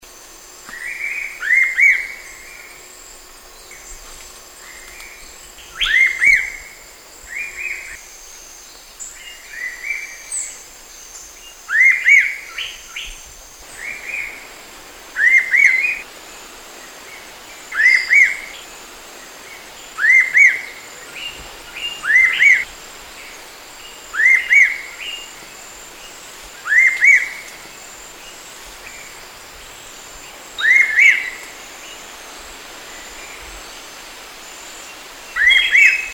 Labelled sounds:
Ornate Pitta (Pitta concinna)
- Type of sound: call
- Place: Kisol, Flores, Indonesia
- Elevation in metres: 160
- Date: 2015-06-24 08:30